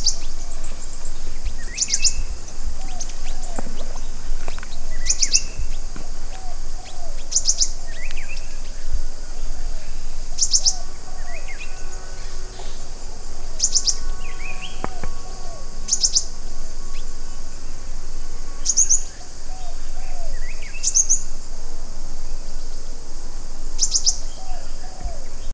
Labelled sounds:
Van Hasselt's Sunbird (Leptocoma brasiliana)
- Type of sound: calls male